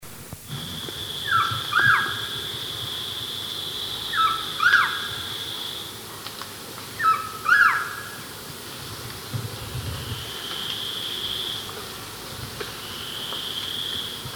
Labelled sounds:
Crested Quetzal (Pharomachrus antisianus)
- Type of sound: song
- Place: Pichincha: Tandayapa ridge 3 km SSW Tandayapa, Ecuador
- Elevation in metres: 2100
- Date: 1996-10-14 07:40